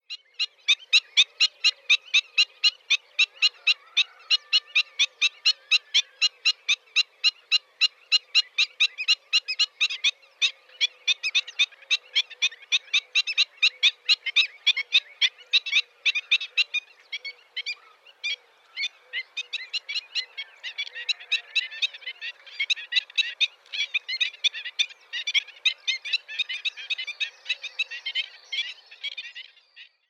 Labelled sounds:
Black-winged Stilt (Himantopus himantopus)
- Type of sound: call
- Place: Arrondissement des Sables-d'Olonne (near La Barre-de-Monts), Vendée, Pays de la Loire, Lim02, Le Marais Neuf, France
- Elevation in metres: 0
- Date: 2021-05-07 07:06